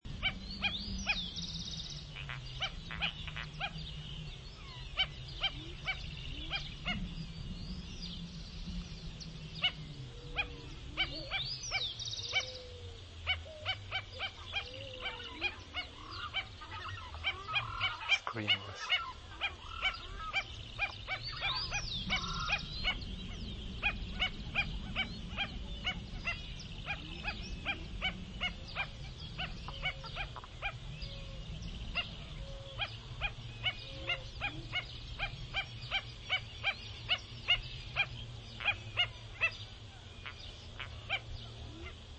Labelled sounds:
Black-necked Stilt (Himantopus mexicanus)
- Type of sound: call
- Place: Estancia La Candelaria, Lobos, Buenos Aires, Argentina
- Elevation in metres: 30
- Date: 1978-05-13 10:00
- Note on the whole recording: Calls of a pair of stilts searching food in a small pond